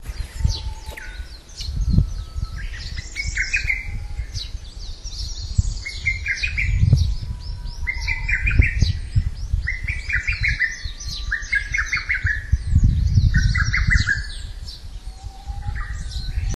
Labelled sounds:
Lesser Cuckoo (Cuculus poliocephalus)
- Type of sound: song
- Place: Yazu-chō, Tottori-ken, Japan
- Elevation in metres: 700
- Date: 2014-07-16 15:00